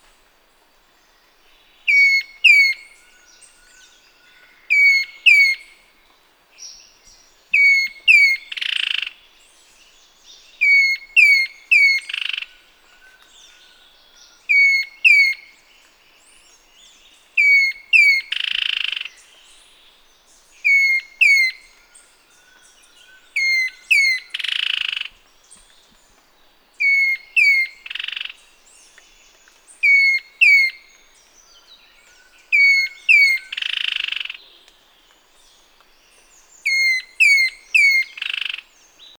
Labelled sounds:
Eastern Woodhaunter (Automolus subulatus)
- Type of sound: song